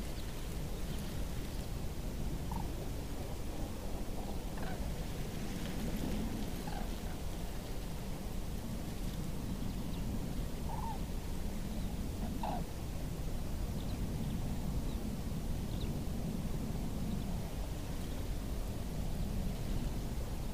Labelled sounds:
Common Crane (Grus grus)
- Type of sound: flight call